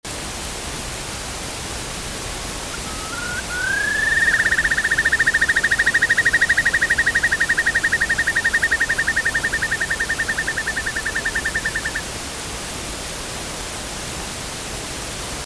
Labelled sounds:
Eurasian Whimbrel (Numenius phaeopus)
- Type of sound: song
- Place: Skaw, Whalsay, Shetland, Scotland, United Kingdom
- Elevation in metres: 30
- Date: 2021-06-02 23:16